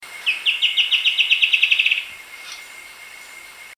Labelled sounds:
Pygmy Antwren (Myrmotherula brachyura)
- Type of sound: song
- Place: Junglaven Lodge, Amazonas, Venezuela
- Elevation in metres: 120
- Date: 2009-03-10